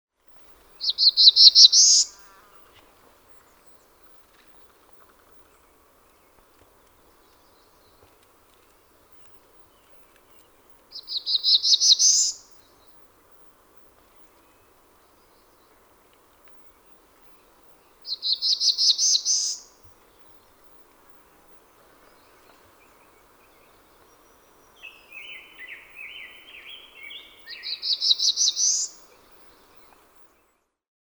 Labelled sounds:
Black-throated Blue Warbler (Setophaga caerulescens)
- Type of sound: song
- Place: Red Spruce Knob, Pocohantas Co., West Virginia, United States
- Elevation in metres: 1423
- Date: 2010-05-04 8:00